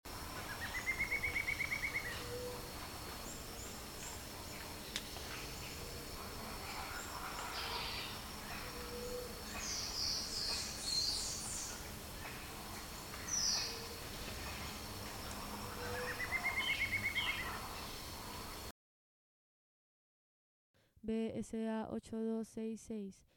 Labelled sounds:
Rusty-breasted Antpitta (Grallaricula ferrugineipectus)
- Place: Vereda Los Bohíos, Hacienda Tintiná, Cuenca río Tapias, Guadual y borde de cañada, Colombia
- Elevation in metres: 830
- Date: 2002-03-02